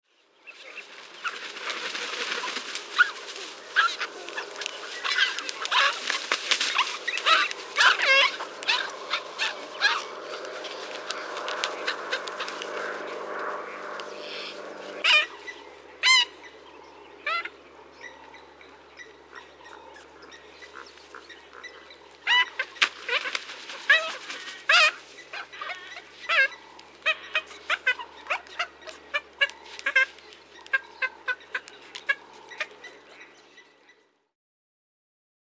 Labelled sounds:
African Sacred Ibis (Threskiornis aethiopicus)
- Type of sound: begging call
- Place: Kasarani, Nakuru, Kenya
- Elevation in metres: 1900
- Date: 1997-02-16 18:00